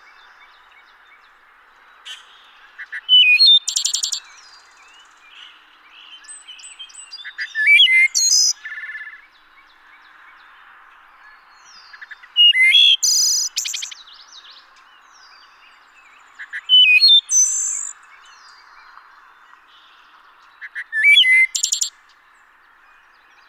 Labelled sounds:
Wood Thrush (Hylocichla mustelina)
- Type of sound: song